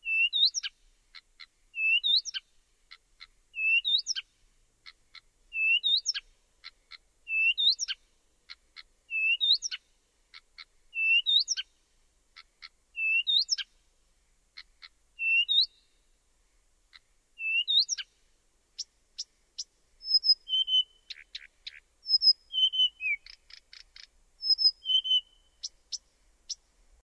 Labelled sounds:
Blyth's Reed Warbler (Acrocephalus dumetorum)
- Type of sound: song